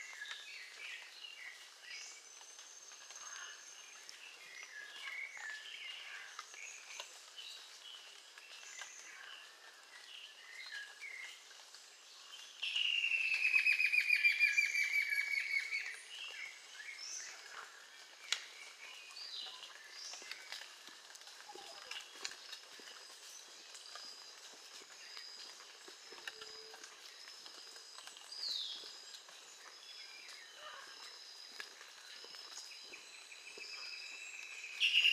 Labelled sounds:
Straight-billed Woodcreeper (Dendroplex picus)